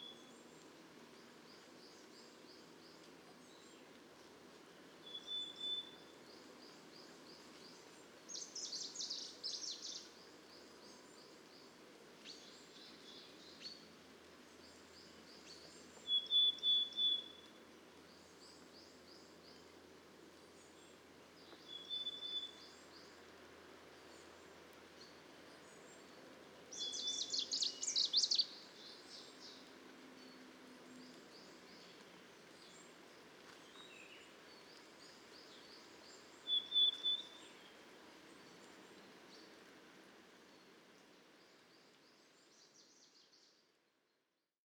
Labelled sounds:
Caspian Tit (Poecile hyrcanus)
- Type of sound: song